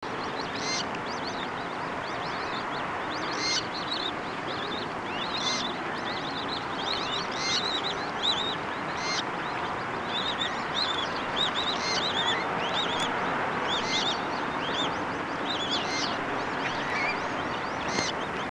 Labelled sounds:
Andean Coot (Fulica ardesiaca)
- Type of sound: call
- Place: Huacarpay lake and wetlands - Cusco, Peru
- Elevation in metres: 3080
- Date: 2008-08-13 10:00
- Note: Lonely chick calling, in background chicks after their parent